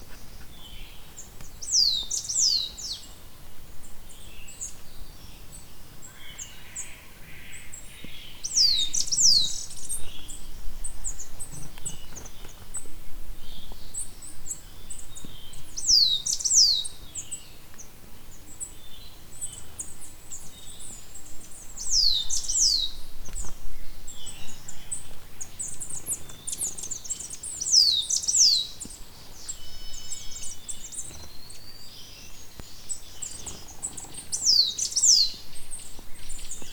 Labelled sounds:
Bolivian Brushfinch (Atlapetes rufinucha)
- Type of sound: song
- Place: Apa-Apa, La Paz, BO, Bolivia
- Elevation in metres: 2400
- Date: 2005-12-04 06:20
- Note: Habitat: Cloudforest. Weather: Clearish, drizzle later. Perch height: 2m. Distance to observer: 12m. Id-ed by: Voice+Sight. Sex of main vocalizer: ?. Number vocalizing: 1